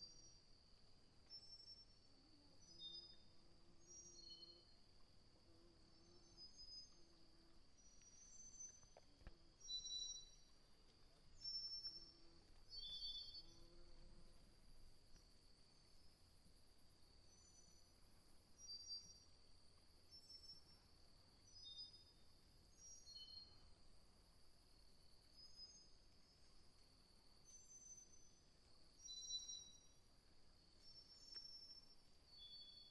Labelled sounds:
Andean Solitaire (Myadestes ralloides)
- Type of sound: song